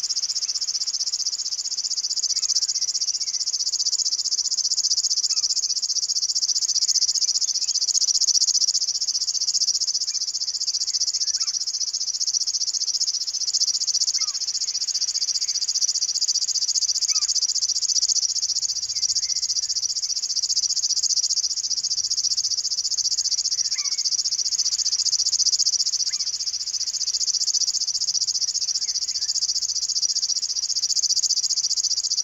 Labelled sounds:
River Warbler (Locustella fluviatilis)
- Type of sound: song